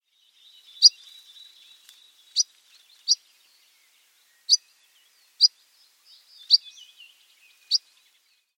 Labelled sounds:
European Pied Flycatcher (Ficedula hypoleuca)
- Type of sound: call
- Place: Staupshaugen, Levanger, Nord-Trøndelag, Norway
- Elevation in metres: 20
- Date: 2017-05-08 05:00